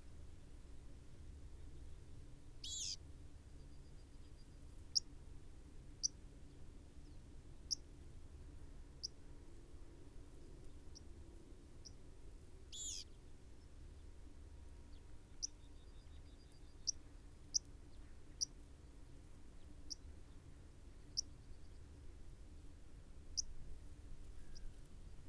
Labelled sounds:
Corn Bunting (Emberiza calandra)
- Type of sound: call